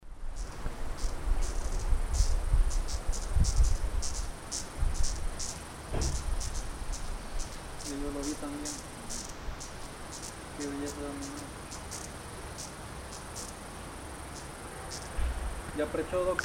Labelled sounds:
Green-breasted Mountaingem (Lampornis sybillae)
- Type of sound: call
- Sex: female
- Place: Cabot House, Reserva Biológica Monte Uyuca, Honduras
- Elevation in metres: 1600
- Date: 2014-07-12 14:00